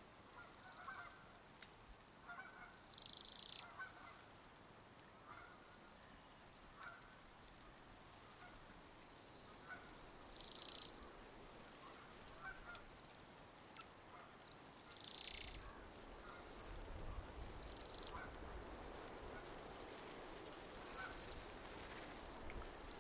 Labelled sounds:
Bohemian Waxwing (Bombycilla garrulus)
- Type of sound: song